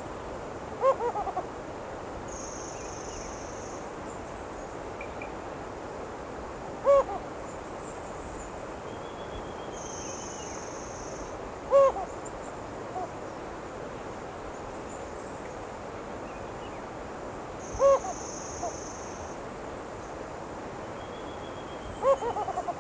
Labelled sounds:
Jocotoco Antpitta (Grallaria ridgelyi)